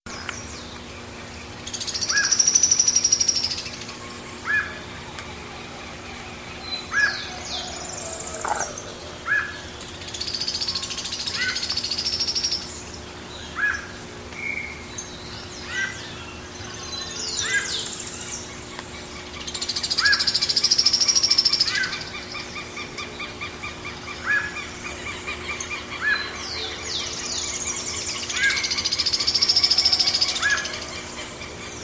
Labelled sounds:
Sharp-billed Treehunter (Heliobletus contaminatus)
- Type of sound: song
- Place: Campo Largo, Campo Largo, Parana, Brazil
- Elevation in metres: 950
- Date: 2013-10-19 08:00